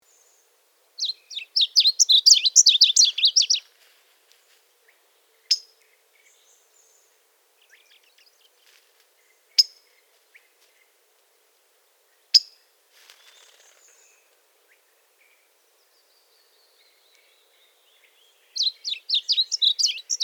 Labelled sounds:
Varied Bunting (Passerina versicolor)
- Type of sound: song
- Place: California Gulch, Santa Cruz Co., Arizona, United States
- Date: 2009-05-22 07:30